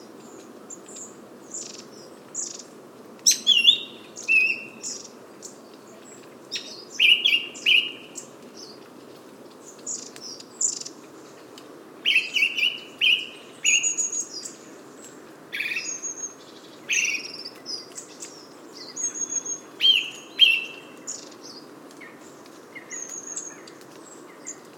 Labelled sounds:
Song Thrush (Turdus philomelos)
- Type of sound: song, subsong
- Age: adult
- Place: Basildon District (near Billericay), Essex, England, United Kingdom
- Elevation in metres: 70
- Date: 2023-10-22 07:25
- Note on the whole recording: The bird was at the top of a small tree in an area of scrub. The recording has the usual repetitions associated with song thrush song but without the full repertoire of sounds. This was at dawn on a cold and misty morning